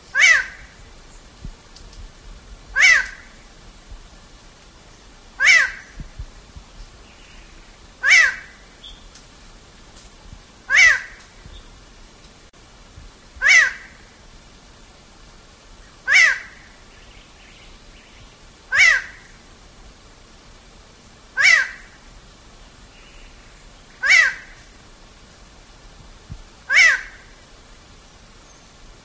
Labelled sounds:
Hooded Tinamou (Nothocercus nigrocapillus)
- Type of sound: song